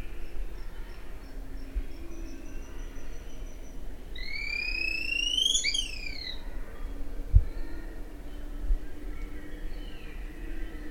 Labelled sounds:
White-crested Spadebill (Platyrinchus platyrhynchos)
- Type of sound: song